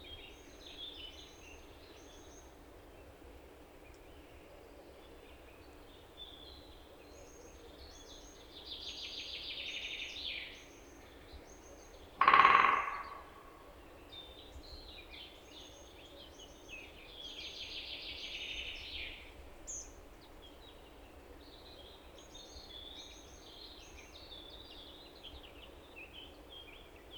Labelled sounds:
Great Spotted Woodpecker (Dendrocopos major)
- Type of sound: drumming